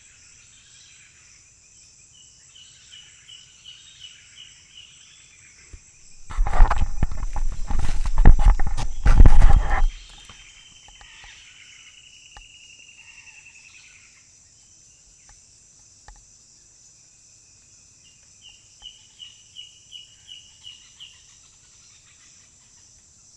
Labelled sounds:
Bamboo Antshrike (Cymbilaimus sanctaemariae)
- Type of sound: song
- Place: Peru
- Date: 2008-07-11